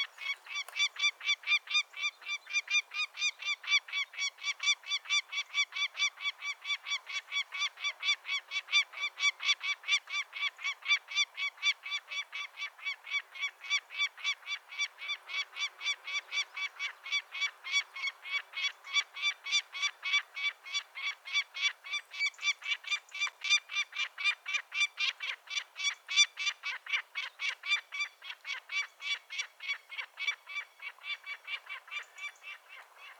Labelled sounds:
Peregrine Falcon (Falco peregrinus)